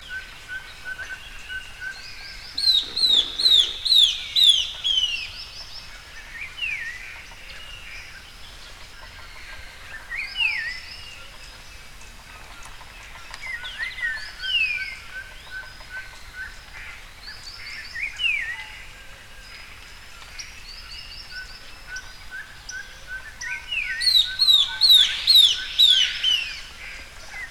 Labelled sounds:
Dusky-capped Woodcreeper (Lepidocolaptes fuscicapillus)
- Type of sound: song
- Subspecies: layardi
- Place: Rio Cristalino Jungle Lodge, Mato Grosso, Brazil
- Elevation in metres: 200
- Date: 2005-07-21 07:15
- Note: ID certainty 100%. (Archiv. tape 372 side A track 9 seq. A)